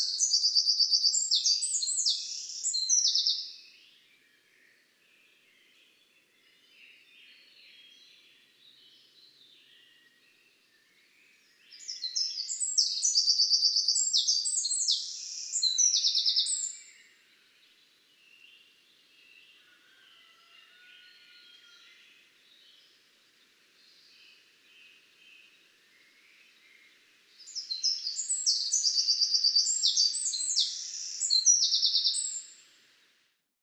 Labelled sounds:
Eurasian Wren (Troglodytes troglodytes)
- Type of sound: song